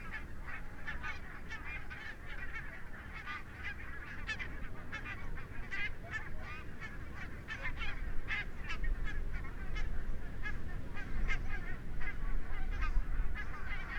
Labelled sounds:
Barnacle Goose (Branta leucopsis)